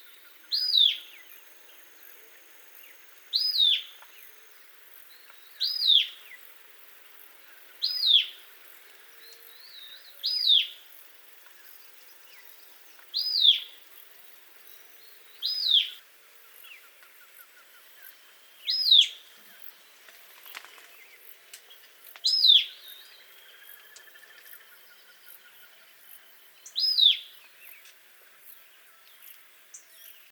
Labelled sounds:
Stripe-backed Antbird (Myrmorchilus strigilatus)
- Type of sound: call